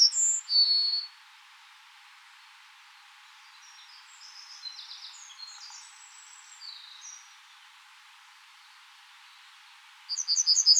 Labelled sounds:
Yellowhammer (Emberiza citrinella)
- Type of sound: song